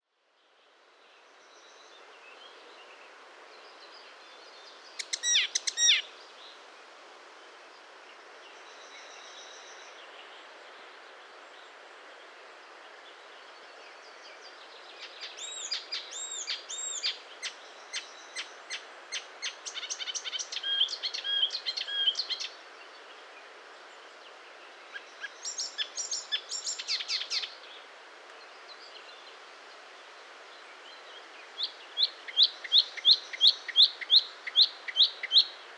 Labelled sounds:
Icterine Warbler (Hippolais icterina)
- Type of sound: song
- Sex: male
- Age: adult
- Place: Landsort, Nynäshamn Municipality, Stockholms län, Sweden
- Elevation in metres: 10
- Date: 2022-06-06 11:00
- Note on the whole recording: On breeding territory on Baltic Coast